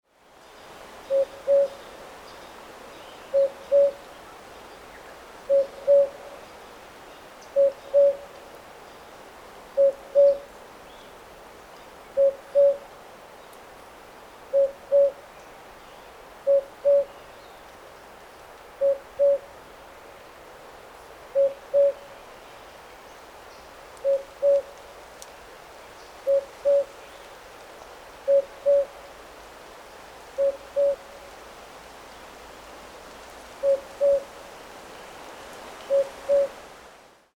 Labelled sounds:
African Cuckoo (Cuculus gularis)
- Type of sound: song
- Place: Mutinondo Wilderness area, Northern Province, Zambia
- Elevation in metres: 1500
- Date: 2021-09-21